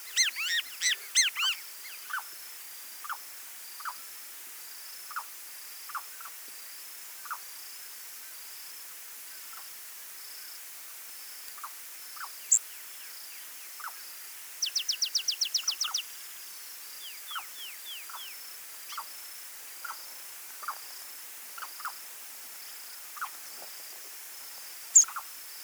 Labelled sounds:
Yellowish Pipit (Anthus lutescens)